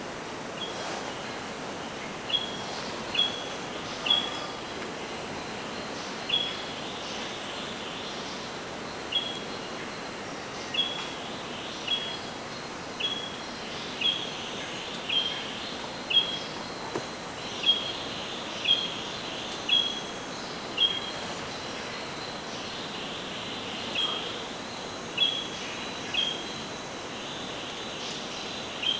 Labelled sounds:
Olive Sunbird (Cyanomitra olivacea)
- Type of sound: call
- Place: Vikongwa camp and general area, Ndundulu, Udzungwa Mts, Tanzania
- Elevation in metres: 1510
- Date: 2018-11-04 11:50